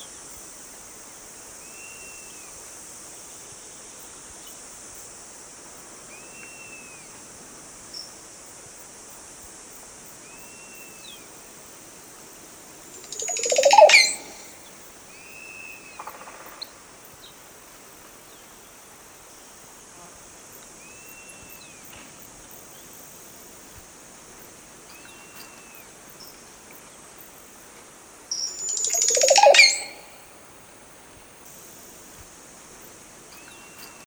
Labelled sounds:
Baudo Oropendola (Psarocolius cassini)
- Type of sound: song